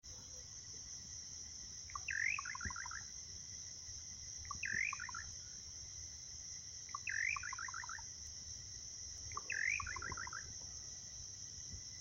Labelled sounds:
Little Nightjar (Setopagis parvula)
- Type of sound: song
- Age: adult
- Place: Colón, Departamento Colón, Entre Ríos, Argentina
- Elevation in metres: 20
- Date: 2019-09-28 22:00